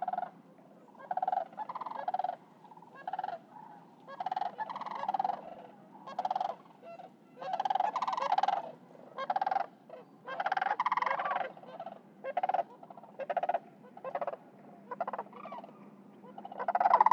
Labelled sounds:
Sandhill Crane (Antigone canadensis)
- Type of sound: call